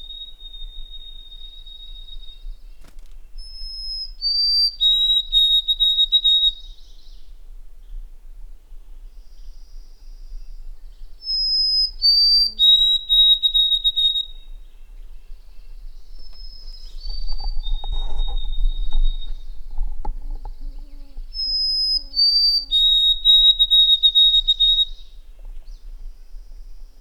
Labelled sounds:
White-throated Sparrow (Zonotrichia albicollis)
- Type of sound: song